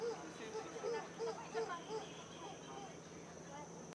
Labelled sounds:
White-crowned Hornbill (Berenicornis comatus)
- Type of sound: call
- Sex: female
- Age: adult
- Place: Chek Jawa Wetlands (near Singapore), Singapore
- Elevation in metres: 10
- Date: 2023-04-16 03:10